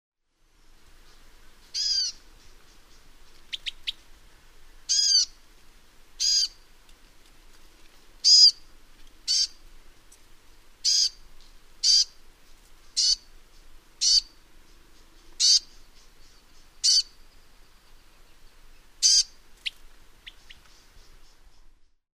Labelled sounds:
Souimanga Sunbird (Cinnyris sovimanga)
- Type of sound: call
- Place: Bemanevika, Mahajanga, Madagascar
- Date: 2012-10-07 09:00
- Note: Two call types